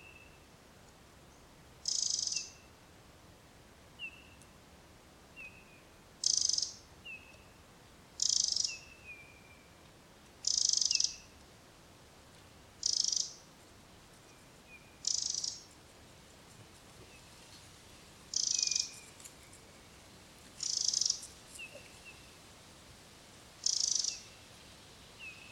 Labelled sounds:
Eurasian Wren (Troglodytes troglodytes)
- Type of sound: call